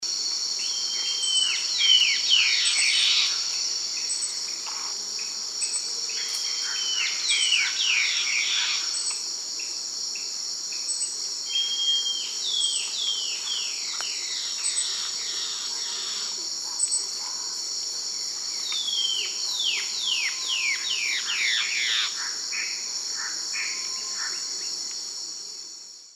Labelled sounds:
Harlequin Antbird (Rhegmatorhina berlepschi)
- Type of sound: song
- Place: Parque Nacional da Amazônia, Brazil
- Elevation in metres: 50
- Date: 2000-11-24 07:42